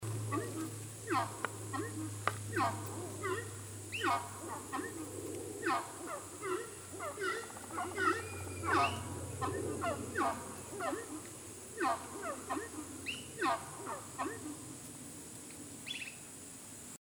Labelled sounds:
Horned Screamer (Anhima cornuta)
- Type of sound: call
- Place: Caño Lagunilla - Morelia, Caquetá, Colombia
- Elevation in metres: 240
- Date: 2021-01-11 13:00
- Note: zona de pastizales